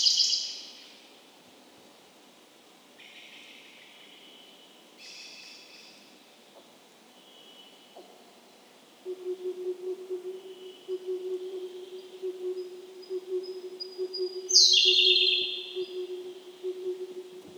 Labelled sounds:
Siberian Blue Robin (Larvivora cyane)
- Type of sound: song